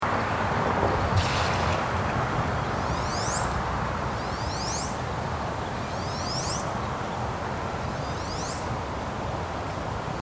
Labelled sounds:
Wood Duck (Aix sponsa)
- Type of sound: call
- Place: Moraga, Contra Costa County, California, United States
- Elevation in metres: 140
- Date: 2019-03-26 14:00
- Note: Male wood duck splashed into the highwater creek, then called. Noisy environment with cars passing nearby. High filter pass